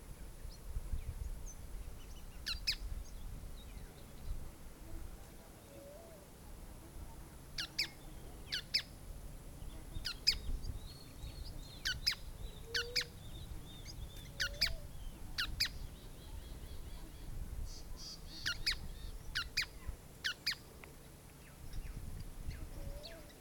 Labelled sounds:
Hoary-throated Spinetail (Synallaxis kollari)
- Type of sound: song